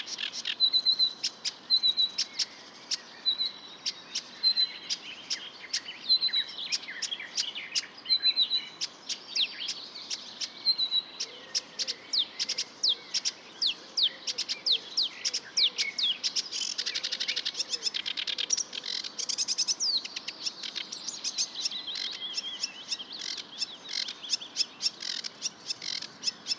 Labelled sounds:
Sedge Warbler (Acrocephalus schoenobaenus)
- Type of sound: song